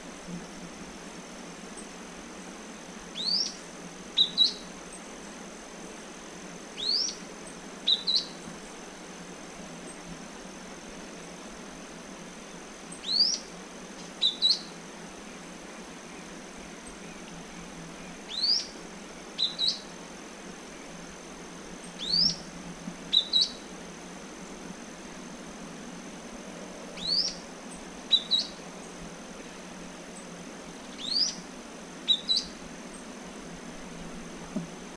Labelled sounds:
Grey-bellied Spinetail (Synallaxis cinerascens)
- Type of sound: song